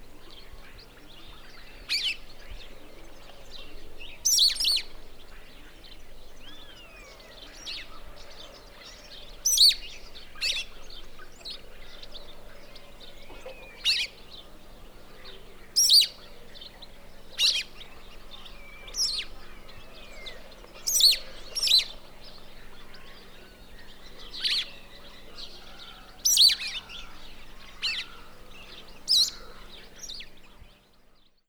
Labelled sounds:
Rock Sparrow (Petronia petronia)
- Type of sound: call